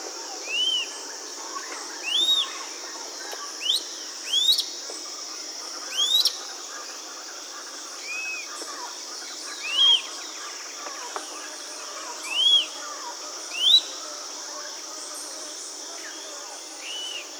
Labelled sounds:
Zimmer's Flatbill (Tolmomyias assimilis)
- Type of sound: song